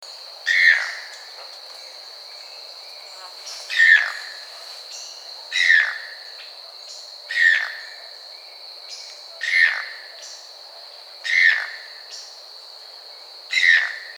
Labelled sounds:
Channel-billed Toucan (Ramphastos vitellinus)
- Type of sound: call
- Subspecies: culminatus
- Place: Villavicencio Botanical Gardens, Meta, Colombia
- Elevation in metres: 600
- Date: 2008-01-24 07:00